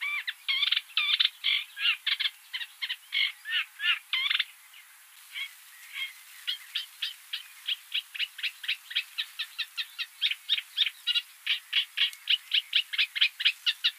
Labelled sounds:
Eurasian Reed Warbler (Acrocephalus scirpaceus)
- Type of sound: song